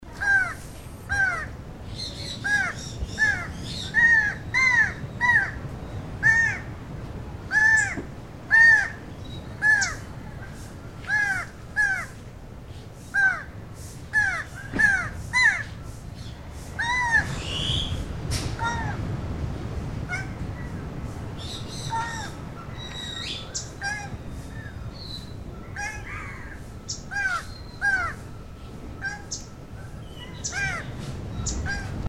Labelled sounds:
Sinaloa Crow (Corvus sinaloae)
- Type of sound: call
- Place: end of main street San Pancho Nayarit Mexico, Mexico
- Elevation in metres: 7
- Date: 2010-12-13
- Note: few birds in trees near beach in San Pancho Nayarit Mexico